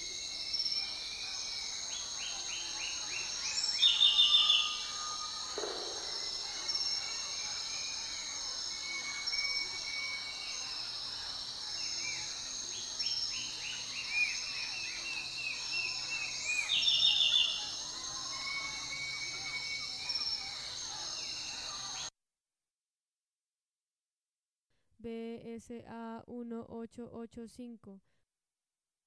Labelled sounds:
Ringed Woodpecker (Celeus torquatus)
- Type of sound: mechanical